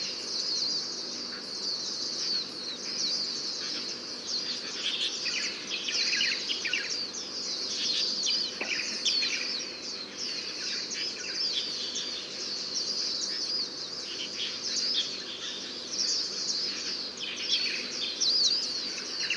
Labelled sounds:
Light-vented Bulbul (Pycnonotus sinensis)